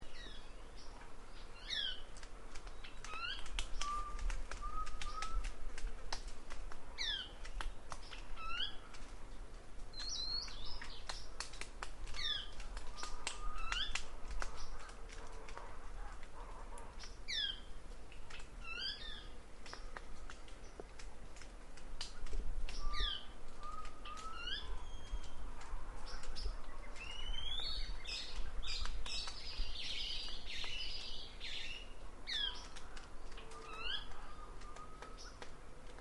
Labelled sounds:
White-lored Spinetail (Synallaxis albilora)
- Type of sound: call, song
- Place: Pantanal Wildlife Center, MT, Brazil
- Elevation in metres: 110
- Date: 2011-09-03 08:46
- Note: Habitat is tropical deciduous woodland